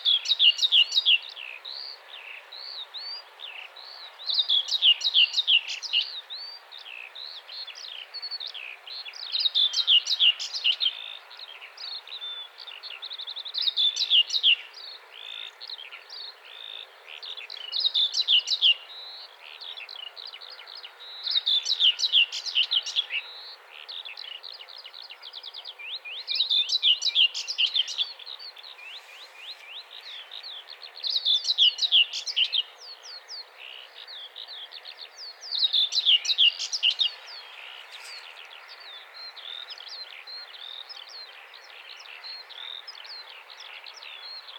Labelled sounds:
Common Whitethroat (Curruca communis)
- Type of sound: song